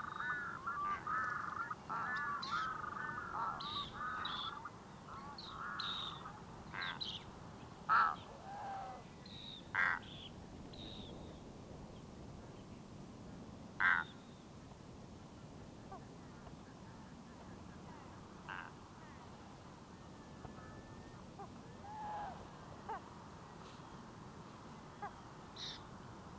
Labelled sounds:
Red-throated Loon (Gavia stellata)